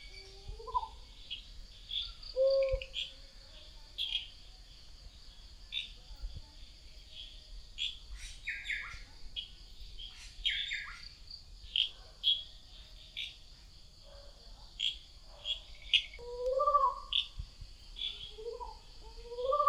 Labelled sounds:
Mottled Wood Owl (Strix ocellata)
- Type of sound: call